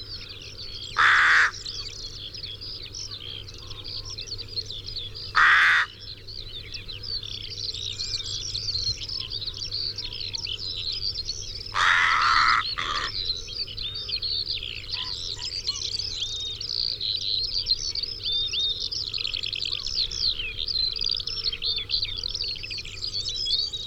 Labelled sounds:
Rook (Corvus frugilegus)